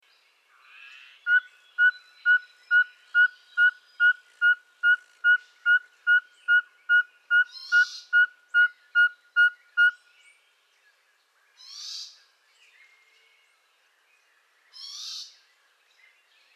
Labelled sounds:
Colima Pygmy Owl (Glaucidium palmarum)
- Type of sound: song
- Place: Reserva Ecológica Sierra de San Juan--La Noria, Nayarit, Mexico
- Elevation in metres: 1300
- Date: 2019-04-26 10:05